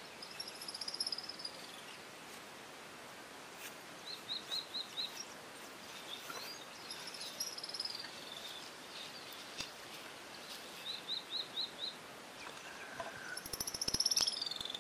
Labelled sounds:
Stripe-crowned Spinetail (Cranioleuca pyrrhophia)
- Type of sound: song